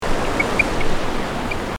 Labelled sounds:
Surfbird (Calidris virgata)
- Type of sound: call
- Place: West Cliff Drive, Santa Cruz, Santa Cruz Co., California, United States
- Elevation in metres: 0
- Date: 2009-01-12 14:30
- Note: extremely difficult to record; more surf than bird. I flushed the bird 6 times, and they only called twice. This was the better cut, and the call is still barely louder than the waves